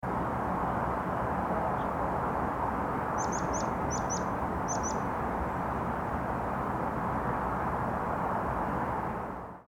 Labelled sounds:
Meadow Pipit (Anthus pratensis)
- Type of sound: nocturnal flight call
- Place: Pihlajamäki, Helsinki, Uusimaa, Finland
- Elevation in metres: 40
- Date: 2020-10-12 06:12